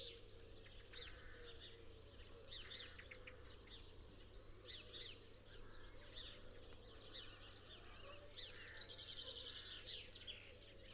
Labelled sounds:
Dunnock (Prunella modularis)
- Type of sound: call
- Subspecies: modularis
- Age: adult
- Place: Great Britain (near Helperthorpe), North Yorkshire, England, United Kingdom
- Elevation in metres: 80
- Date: 2020-06-01 06:27